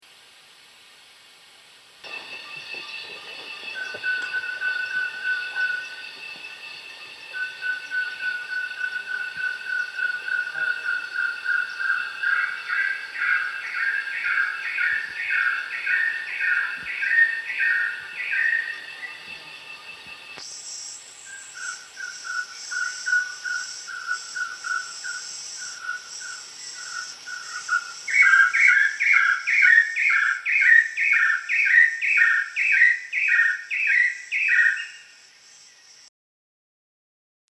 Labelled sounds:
Green-legged Partridge (Tropicoperdix chloropus)
- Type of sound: song
- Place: Cat Tien National Park, Cochinchina, Vietnam
- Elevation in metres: 100